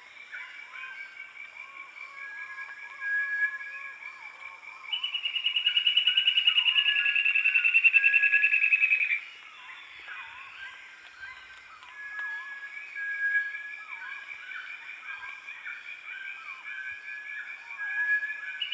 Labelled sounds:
White-browed Antbird (Myrmoborus leucophrys)